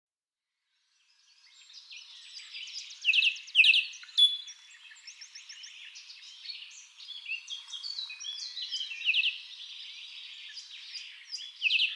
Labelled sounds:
Thrush Nightingale (Luscinia luscinia)
- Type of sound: song
- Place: Gützkow, Germany
- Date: 2005-06-12
- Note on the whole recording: s avonds/'s nachts. Noordse Nachtegaal 1. Een van de eerste die ik kon opnemen, vlak bij onze verblijfplaats. Op de achtergrond o.a. Spotvogel, Tuinfluiter en een auto..... from: "Sprosser bei Gützkow", 2005, Rombout de Wijs. Sinds lang heb ik een zwak voor de zang van de Noordse Nachtegaal, Sprosser in het Duits. Meer nog dan onze gewone Nachtegaal spreekt zijn zang mij aan: voller en lager van klank, wat trager en met karakteristieke ratels aan het eind van elke zangstrofe. Toen ik dan in de gelegenheid was om met een aantal collega's van Natuurmonumenten een bezoek brengen aan het dal van de Peene in voormalig Oost Duitsland, heb ik die kans gegrepen om zijn zang op te nemen. Het bezoek was van 10-14 juni 2005, van alle 4 overnachtingen heb ik een deel gewijd aan het opnemen van geluiden. Naast de zang van ze soort, heb ik ook andere soorten opgenomen, maar op vrijwel alle opnames zijn ook Sprosser te horen. De opnames zijn gemaakt rond onze verblijfplaats in GUtzkow. In de directe omgeving hiervan zijn verschillende voorbeelden aanwezig van voormalige landbouwgebieden, die nu een natuurbestemming hebben gekregen, het doel van het werkbezoek